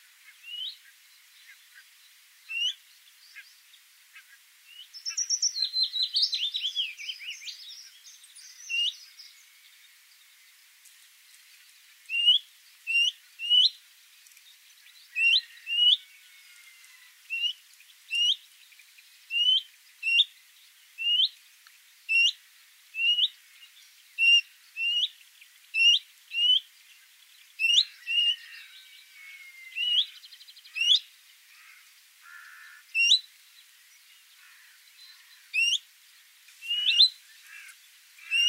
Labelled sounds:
Willow Warbler (Phylloscopus trochilus)